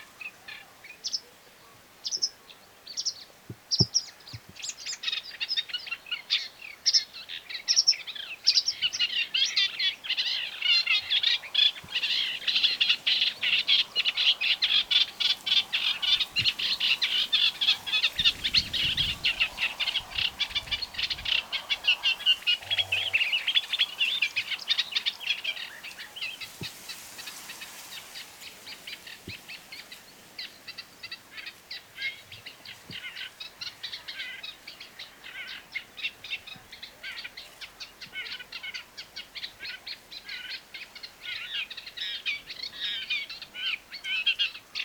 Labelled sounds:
Eurasian Reed Warbler (Acrocephalus scirpaceus)
- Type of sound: song